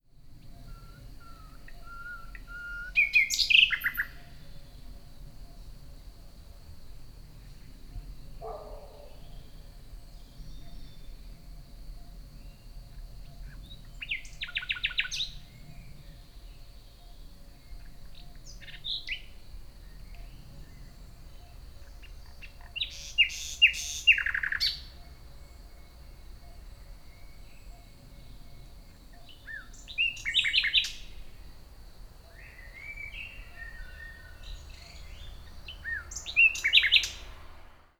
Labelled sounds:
Common Nightingale (Luscinia megarhynchos)
- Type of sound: song
- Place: Gaillac, Tarn, Occitanie, France
- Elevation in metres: 240
- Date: 2017-05-30 21:30
- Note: Same bird as XC394428